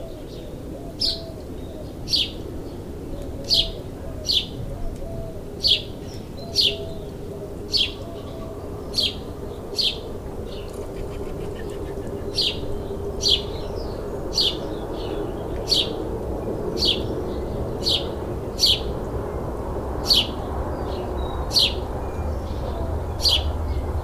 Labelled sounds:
House Sparrow (Passer domesticus)
- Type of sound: call
- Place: Roosendaal, Roosendaal, Noord-Brabant, Netherlands
- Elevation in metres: 10
- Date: 2021-03-30 19:31